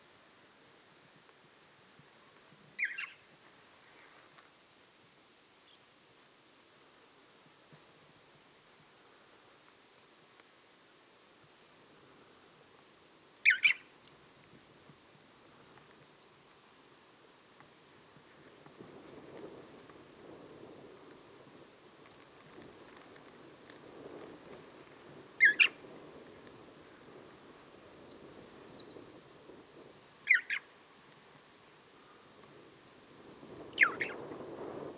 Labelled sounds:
Red-billed Chough (Pyrrhocorax pyrrhocorax)
- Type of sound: call
- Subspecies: centralis
- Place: Chandmani, Khovd, Mongolia
- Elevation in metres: 3400
- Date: 2022-08-28 10:00